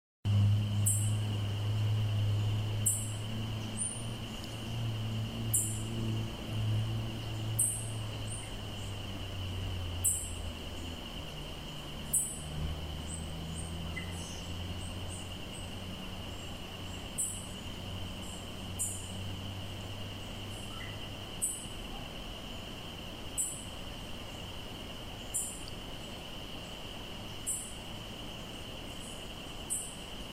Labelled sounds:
Orange-billed Sparrow (Arremon aurantiirostris)
- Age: adult
- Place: Ibagué, Ibagué, Tolima, Colombia
- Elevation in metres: 1200
- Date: 2020-12-10 08:00